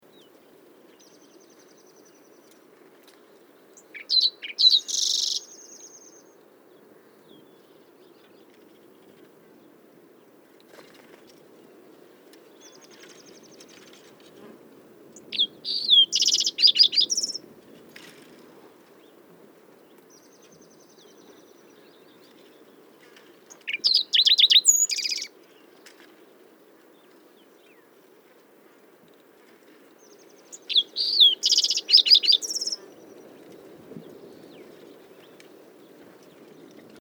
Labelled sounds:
Green-tailed Towhee (Pipilo chlorurus)
- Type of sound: song
- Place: Kingston Canyon, Lander County, Nevada, United States
- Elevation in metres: 2200
- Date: 2022-06-22 08:49
- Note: Individual #3